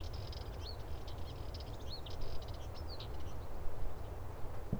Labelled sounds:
Sardinian Warbler (Curruca melanocephala)
- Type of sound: call, song
- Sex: male
- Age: adult
- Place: Lagoa de Albufeira, Portugal
- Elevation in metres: 0
- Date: 2023-03-17 08:36